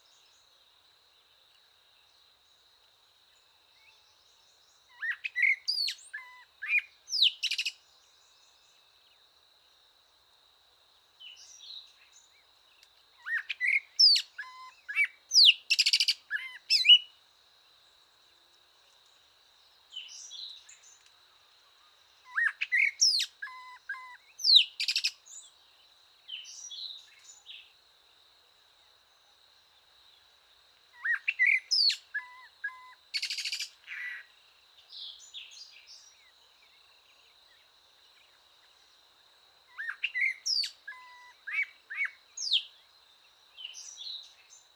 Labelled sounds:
Blue Mockingbird (Melanotis caerulescens)